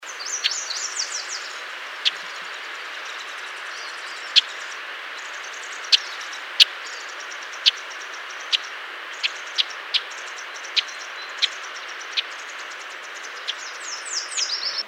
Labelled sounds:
Rusty Blackbird (Euphagus carolinus)
- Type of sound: call
- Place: near American Creek, NE of Stewart, British Columbia, Canada
- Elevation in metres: 130
- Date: 2014-06-24 16:49